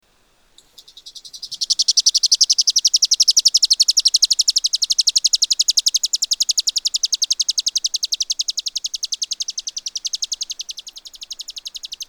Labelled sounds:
Tawny Tit-Spinetail (Sylviorthorhynchus yanacensis)
- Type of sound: duet, song
- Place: Abra Malaga, Cusco, Peru
- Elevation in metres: 4100
- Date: 2011-03-23 13:00
- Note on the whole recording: song from a pair of birds in response to playback of XC74469